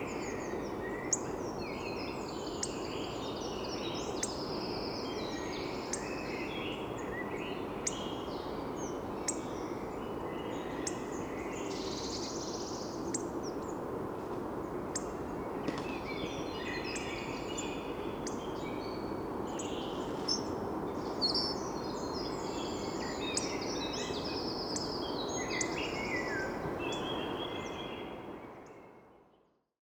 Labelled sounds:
Hawfinch (Coccothraustes coccothraustes)